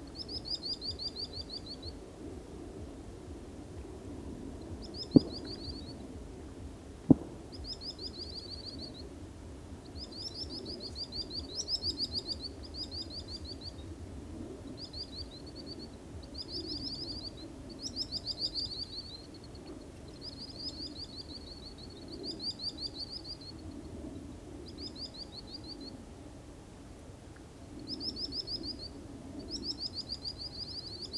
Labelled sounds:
Common Sandpiper (Actitis hypoleucos)
- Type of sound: call